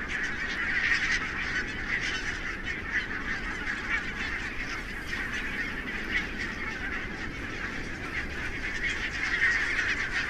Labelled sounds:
Barnacle Goose (Branta leucopsis)